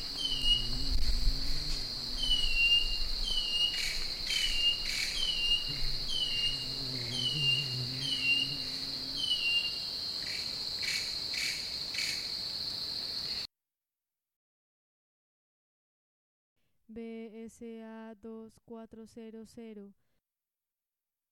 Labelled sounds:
Cinereous Mourner (Laniocera hypopyrra)